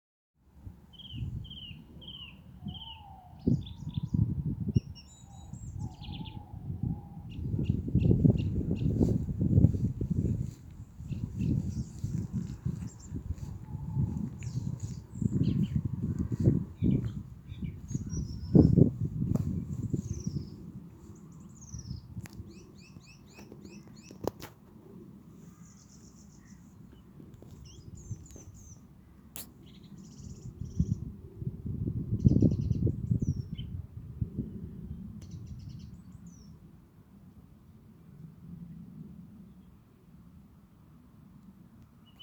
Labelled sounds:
Song Thrush (Turdus philomelos)
- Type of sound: song
- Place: Flines-lès-Mortagne, Nord, Hauts-de-France, France
- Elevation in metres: 20
- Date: 2020-02-26 18:30
- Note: Recording modified : No. Habitat : near a river the bird was in a tree in the middle of a fallow. Behavior : singing during the sunset